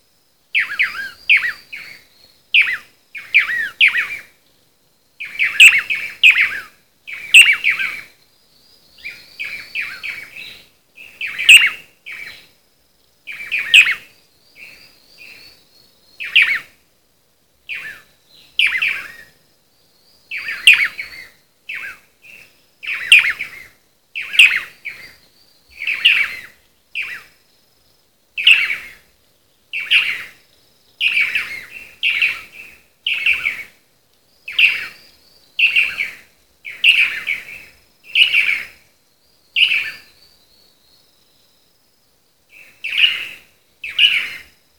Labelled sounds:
Blue Manakin (Chiroxiphia caudata)
- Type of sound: call, song
- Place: Poções, Bahia, Brazil
- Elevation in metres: 1000
- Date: 2016-10-28 08:30